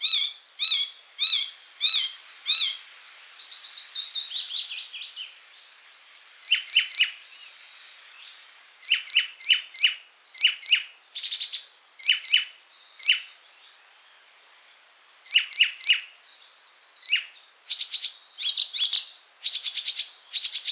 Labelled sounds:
Icterine Warbler (Hippolais icterina)